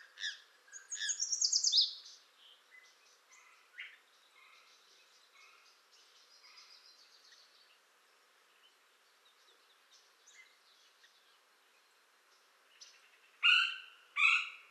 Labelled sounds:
Gila Woodpecker (Melanerpes uropygialis)
- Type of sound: call